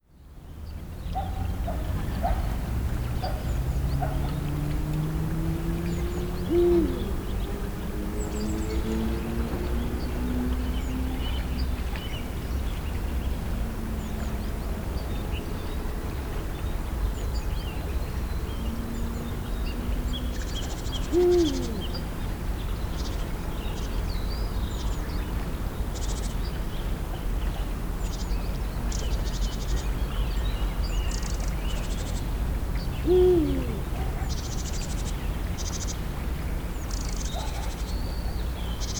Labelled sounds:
Eurasian Eagle-Owl (Bubo bubo)
- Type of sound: call, song
- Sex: female, male
- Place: Ludwigsburg (near Vaihingen an der Enz), Stuttgart, Baden-Württemberg, Germany
- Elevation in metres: 200
- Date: 2019-03-02 18:17
- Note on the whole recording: Male singing for about 2 minutes, then female joins in. Excited calls. Male moves on (maybe both?). Volume increased 10 dB. Not exact location due to conservation. A pair of Eurasian Eagle-Owls (Bubo bubo) at river Enz